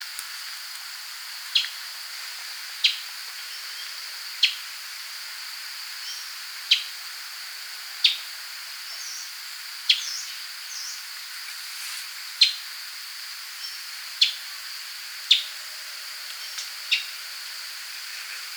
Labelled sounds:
Martens's Warbler (Phylloscopus omeiensis)
- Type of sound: call
- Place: Zhanjiang Shi, Guangdong Sheng, China
- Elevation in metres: 30
- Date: 2018-11-27 12:00
- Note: calls of a bird in the wintering range; slightly increased its rate of calling after playback of the call of this species. ID credit to Jonathan Martinez, but still needs a final "heads up". Same bird observed at the same spot again two days later (see two more recordings)